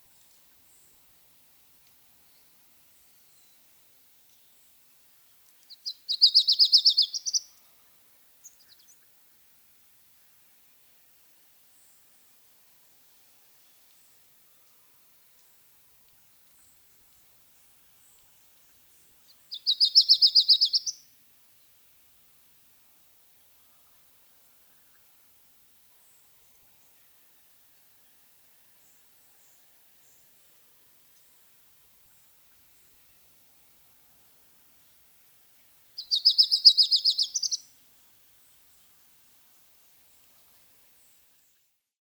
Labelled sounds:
Orange-crowned Warbler (Leiothlypis celata)
- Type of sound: song